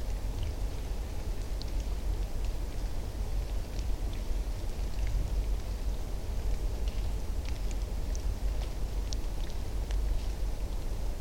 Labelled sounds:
Ural Owl (Strix uralensis)
- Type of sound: song